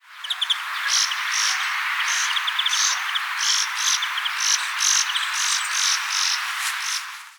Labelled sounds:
European Greenfinch (Chloris chloris)
- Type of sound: call
- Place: Tychy, Tychy, śląskie, Poland
- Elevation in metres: 260
- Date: 2019-04-13 09:00
- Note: Three birds (courtship?) chasing each other. City park. High pass filter 1000 Hz. ZOOM H1n